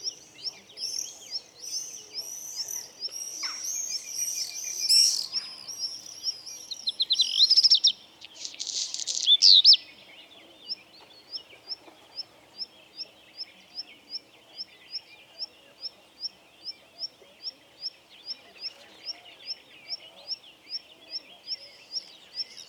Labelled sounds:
Black Redstart (Phoenicurus ochruros)
- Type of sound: song